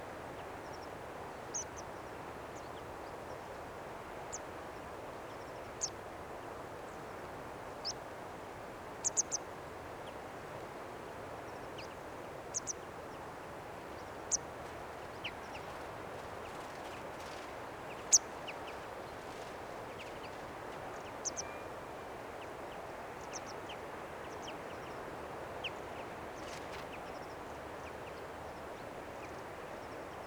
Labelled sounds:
Grey Wagtail (Motacilla cinerea)
- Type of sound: flight call
- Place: Armorique Natural Regional Park (near Ouessant), Finistère, Bretagne, France
- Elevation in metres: 30
- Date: 2018-10-31 09:00